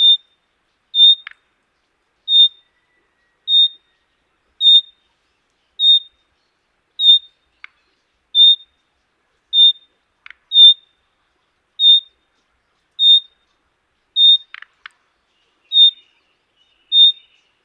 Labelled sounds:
Common Nightingale (Luscinia megarhynchos)
- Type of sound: song